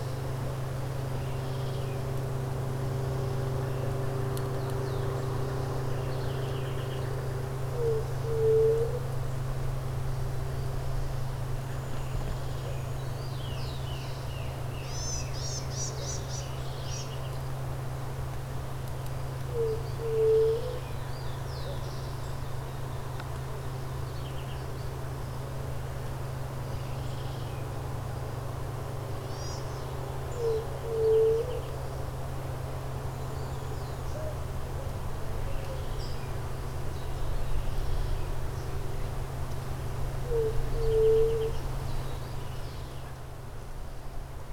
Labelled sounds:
White-tipped Dove (Leptotila verreauxi)
- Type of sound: song